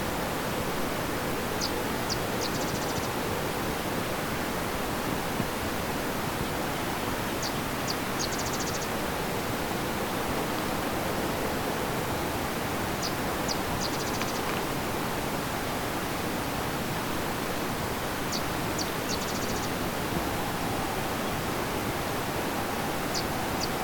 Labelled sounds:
Sedge Wren (Cistothorus stellaris)
- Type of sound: song
- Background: Sora (Porzana carolina)
- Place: Manitoba, Douglas marsh, Canada
- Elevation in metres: 370